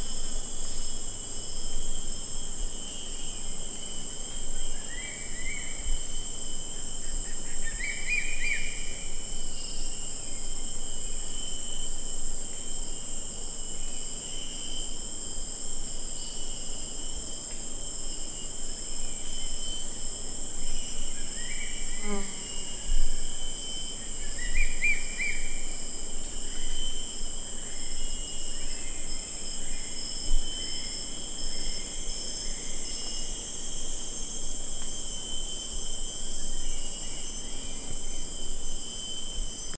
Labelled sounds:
Crested Serpent Eagle (Spilornis cheela)
- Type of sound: duet